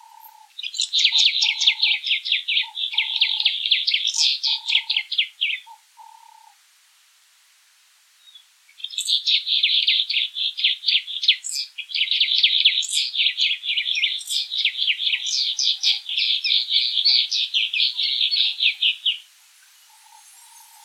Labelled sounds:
Green-capped Eremomela (Eremomela scotops)
- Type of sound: call
- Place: Komanyana, Kazungula, Southern Province, Zambia
- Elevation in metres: 1000
- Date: 2022-02-17 09:30
- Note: An active group in mature Zambezi teak woodland